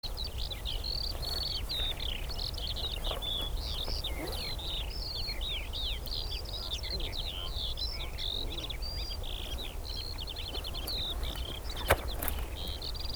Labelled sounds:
Eurasian Skylark (Alauda arvensis)
- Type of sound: song
- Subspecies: cantarella
- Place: Apanasenkovskiy rayon, Stavropolskiy kray, Russian Federation
- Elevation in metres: 10
- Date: 2017-04-14 08:30